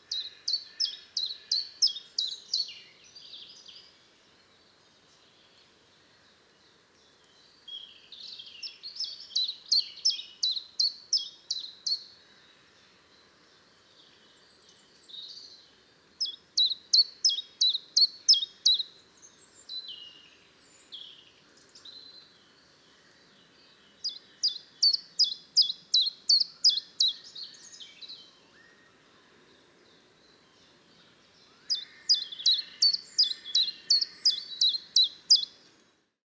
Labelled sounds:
Common Chiffchaff (Phylloscopus collybita)
- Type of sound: song